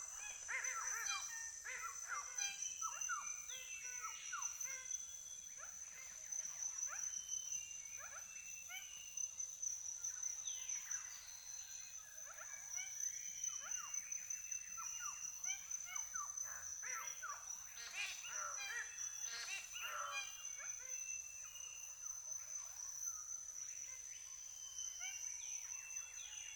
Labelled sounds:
Red Bird-of-paradise (Paradisaea rubra)
- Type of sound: song